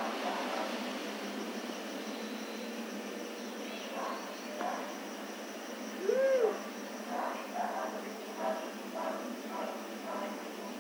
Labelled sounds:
Striped Owl (Asio clamator)
- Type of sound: song